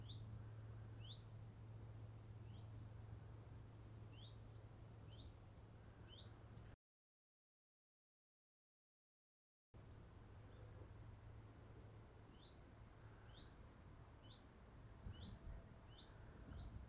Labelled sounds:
Common Chiffchaff (Phylloscopus collybita)
- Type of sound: call
- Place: Bobingen / Schwettinger -in Bayern, Germany
- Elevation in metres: 516
- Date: 2022-08-16